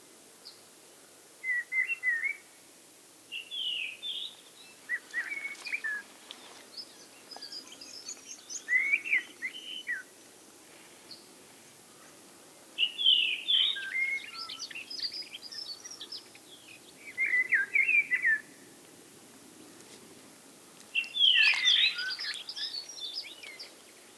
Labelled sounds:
Mistle Thrush (Turdus viscivorus)
- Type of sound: song